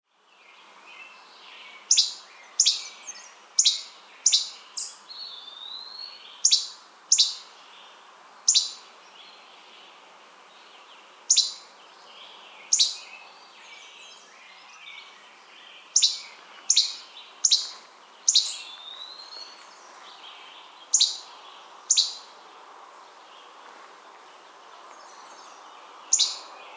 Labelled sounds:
Least Flycatcher (Empidonax minimus)
- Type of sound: call
- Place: George Montgomery Sanctuary, Brome-Missisquoi, Québec, Canada
- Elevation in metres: 100
- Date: 2018-06-10 08:03